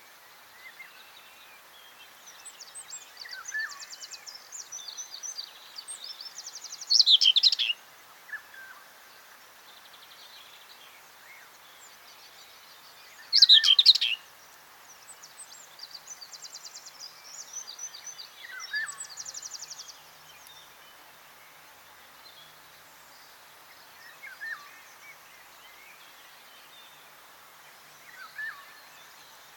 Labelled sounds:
Common Whitethroat (Curruca communis)
- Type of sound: song